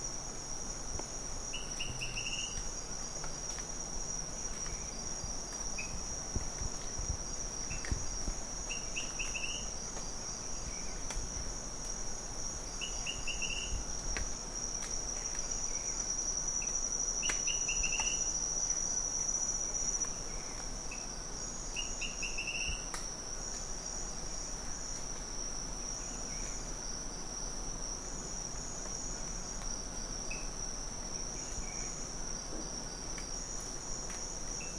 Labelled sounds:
Pelzeln's Tody-Tyrant (Hemitriccus inornatus)
- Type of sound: song
- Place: Presidente Figueiredo, Presidente Figueiredo, Amazonas, Brazil
- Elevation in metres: 110
- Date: 2015-07-17 06:00
- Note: in campinarana forest